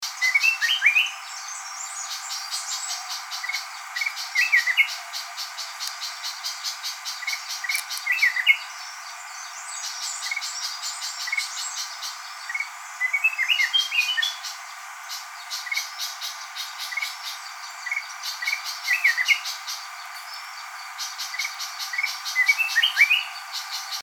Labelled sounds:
Flame-throated Bulbul (Rubigula gularis)
- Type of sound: call, song
- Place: Satorem, Mhadei WLS, Satari - Goa, India
- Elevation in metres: 110
- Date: 2014-03-22 12:20